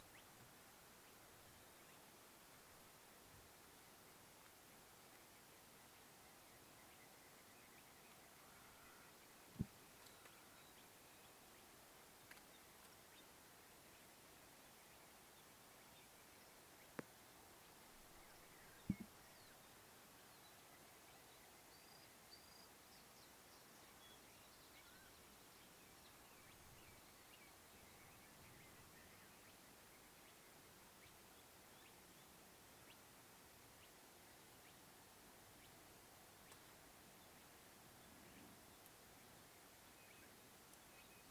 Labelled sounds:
Spotted Crake (Porzana porzana)
- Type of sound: song
- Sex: male
- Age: adult
- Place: Arrondissement d'Abbeville (near Noyelles-sur-Mer), Somme, Hauts-de-France, France
- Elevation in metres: 10
- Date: 2021-06-04 22:38